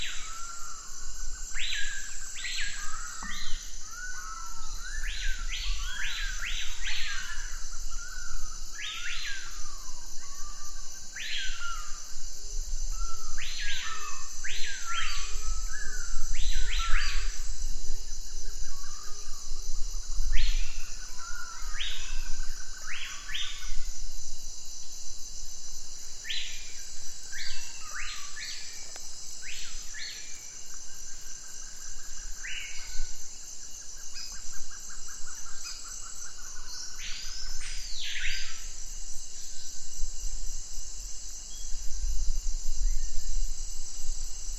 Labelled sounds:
Screaming Piha (Lipaugus vociferans)
- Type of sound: lek?
- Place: Urucará, Brazil